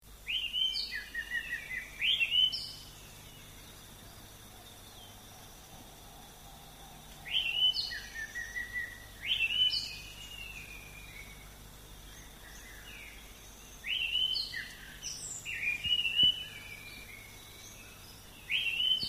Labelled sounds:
Orange Ground Thrush (Geokichla gurneyi)
- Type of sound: song
- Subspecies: otomitra
- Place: Ndundulu, Udzungwa Mts, Iringa Region, Tanzania
- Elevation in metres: 1550